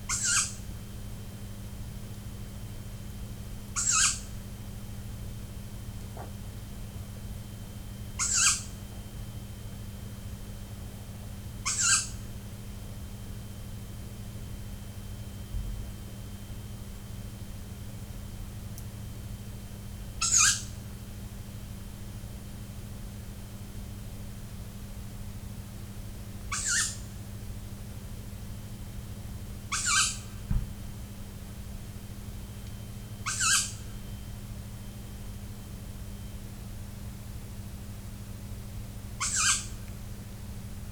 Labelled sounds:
Tawny Owl (Strix aluco)
- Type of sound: begging call